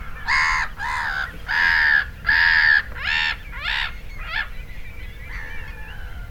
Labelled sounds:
Black-headed Gull (Chroicocephalus ridibundus)
- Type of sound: call
- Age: adult
- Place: Le Teich, Gironde, Aquitaine, France
- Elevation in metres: 0
- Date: 2021-09-10 9:20